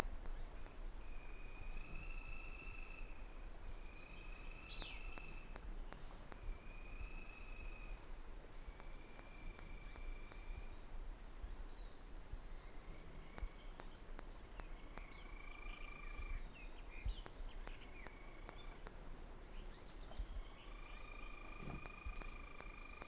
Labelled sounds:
Spillmann's Tapaculo (Scytalopus spillmanni)
- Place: Villamaría, Caldas, Colombia
- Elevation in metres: 2800
- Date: 2021-02-17 07:30